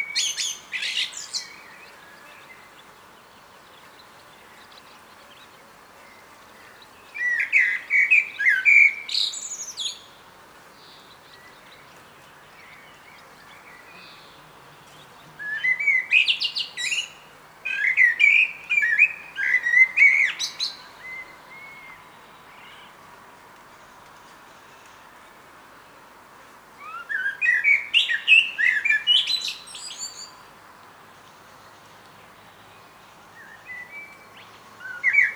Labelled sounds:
Common Blackbird (Turdus merula)
- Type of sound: song